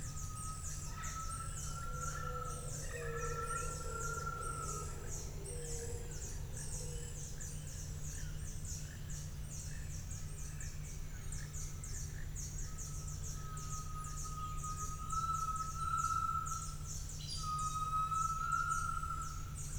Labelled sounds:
Great Tinamou (Tinamus major)
- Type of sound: song